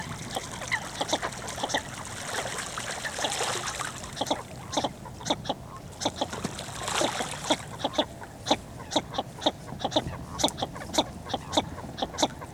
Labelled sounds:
Northern Shoveler (Spatula clypeata)
- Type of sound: Nocturnal calls
- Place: Arrondissement de Montbard (near Époisses), Côte-d'Or, Bourgogne-Franche-Comté, France
- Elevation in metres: 280
- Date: 2023-03-20 00:33